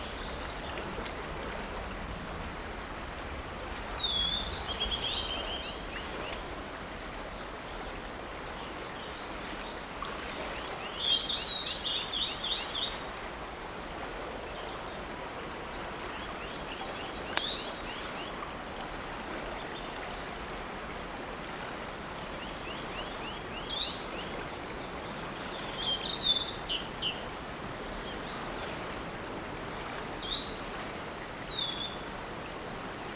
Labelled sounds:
Asian Stubtail (Urosphena squameiceps)
- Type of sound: song